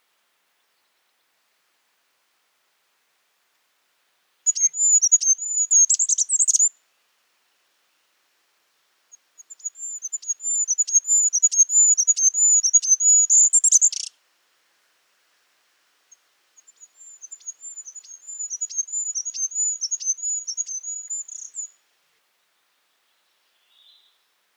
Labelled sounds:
Goldcrest (Regulus regulus)
- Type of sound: song